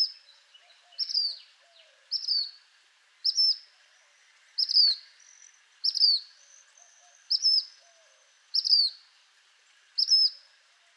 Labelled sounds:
Black Phoebe (Sayornis nigricans)
- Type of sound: dawn song